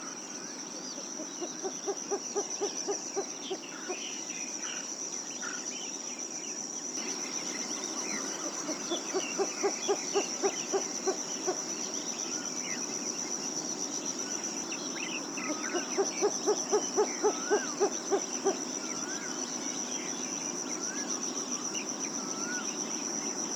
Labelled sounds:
Cinnamon Bittern (Ixobrychus cinnamomeus)
- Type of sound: song
- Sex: male
- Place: Mai Po Nature Reserve, New Territories, Hong Kong, China
- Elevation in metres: 5
- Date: 2021-04-03 06:30
- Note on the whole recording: Gap between vocalisations considerably shortened